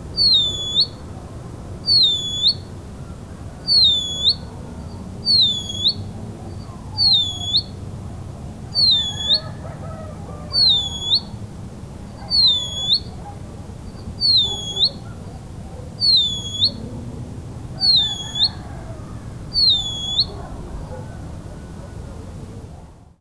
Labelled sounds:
Band-winged Nightjar (Systellura longirostris)